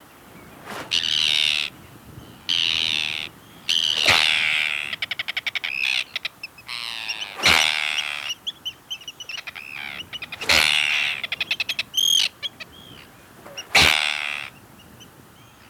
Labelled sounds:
Arctic Tern (Sterna paradisaea)
- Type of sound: alarm call
- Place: Garmony, Isle of Mull, Argyll, Scotland, United Kingdom
- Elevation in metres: 0
- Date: 1980-06-13 15:30